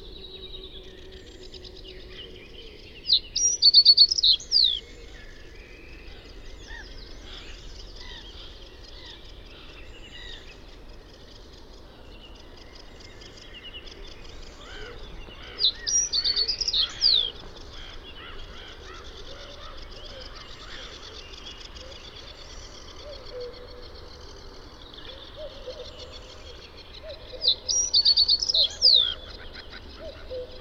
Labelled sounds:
Common Reed Bunting (Emberiza schoeniclus)
- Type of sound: song